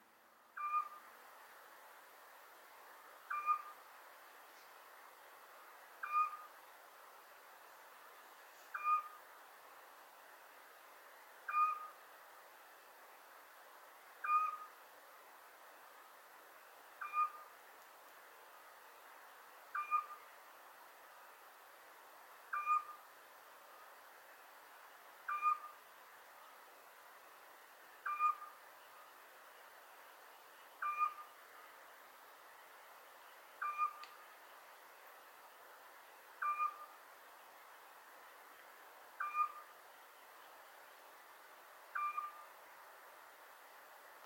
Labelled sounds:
Eurasian Scops Owl (Otus scops)
- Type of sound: song
- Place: Omessa, Haute-Corse, Corse, France
- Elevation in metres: 440
- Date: 2019-05-31 22:30